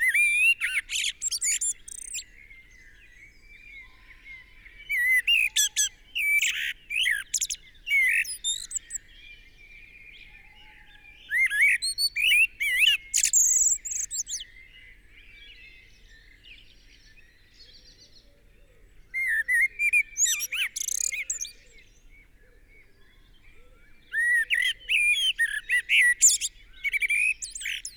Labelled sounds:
Common Blackbird (Turdus merula)
- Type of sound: song